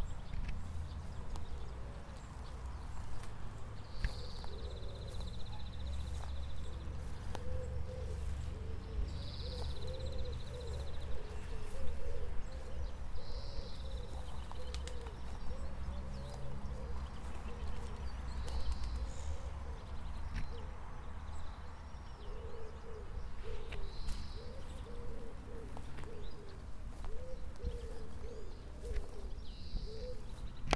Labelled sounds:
European Greenfinch (Chloris chloris)
- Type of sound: song